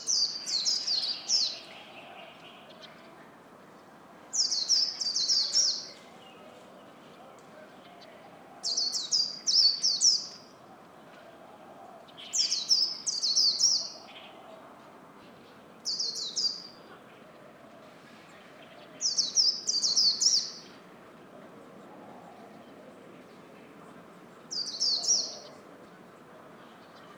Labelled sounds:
Swinhoe's White-eye (Zosterops simplex)
- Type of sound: song